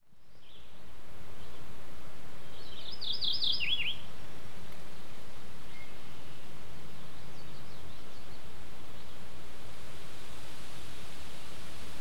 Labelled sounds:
Mourning Warbler (Geothlypis philadelphia)
- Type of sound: song
- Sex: male
- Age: adult
- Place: Crown Point, Queens County, Prince Edward Island, Canada
- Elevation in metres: 0
- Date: 2020-06-12 05:44